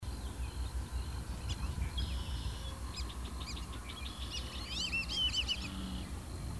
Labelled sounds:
Black-bellied Whistling Duck (Dendrocygna autumnalis)
- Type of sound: flight call
- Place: Lacassine NWR, Cameron Parish, LA, United States
- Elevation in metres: 4
- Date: 2007-04-15 19:25
- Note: Small flock flying over freshwater marsh at dusk